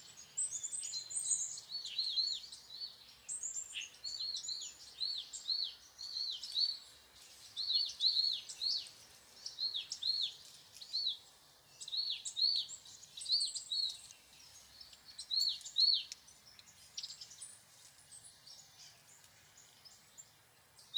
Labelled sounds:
Yellow-bellied Tit (Pardaliparus venustulus)
- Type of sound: song